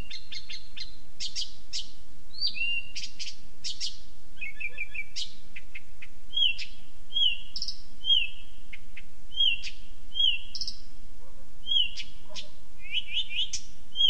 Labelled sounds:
Blyth's Reed Warbler (Acrocephalus dumetorum)
- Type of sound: song